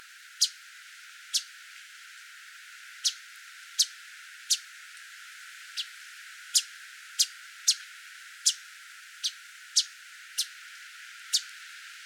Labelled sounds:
Mangrove Warbler (Setophaga petechia)
- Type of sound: call
- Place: Puerto Arista, Chiapas, Mexico
- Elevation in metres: 3
- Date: 2006-01-07 11:00